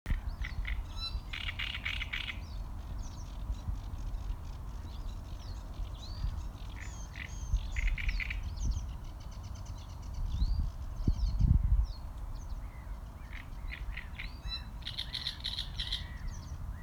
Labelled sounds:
Great Reed Warbler (Acrocephalus arundinaceus)
- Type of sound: song
- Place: Vallentuna Socken, Vallentuna Municipality, Stockholms län, Sweden
- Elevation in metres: 20
- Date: 2021-05-11 20:45